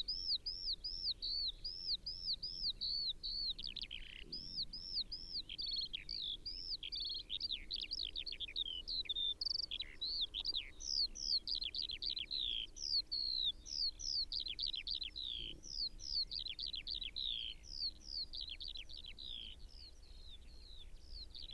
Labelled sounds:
Eurasian Skylark (Alauda arvensis)
- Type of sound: song